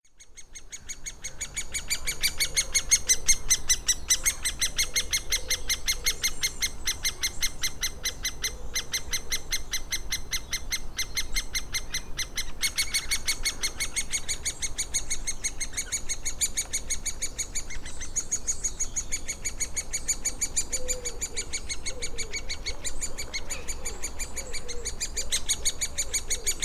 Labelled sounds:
Great Spotted Woodpecker (Dendrocopos major)
- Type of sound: begging call
- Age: juvenile
- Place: near Donaghadee, Ards and North Down, Northern Ireland, United Kingdom
- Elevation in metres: 20
- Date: 2020-06-25 07:30
- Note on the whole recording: Calls from one of a brood of Great Spotted Woodpeckers. When young are close to fledging they pop their head out of the nest hole and call for food. The sound is, at times, almost incessant. Presumably each young takes it it turns to occupy pole position in the hole entrance. On this clip - recorded by leaving the recorder clamped to a nearby tree trunk - you can hear begging calls from one youngster. At 0:31, the adult arrives (you can just about hear a soft thud as it lands) and, at 0:33, the adult calls prior to feeding the youngster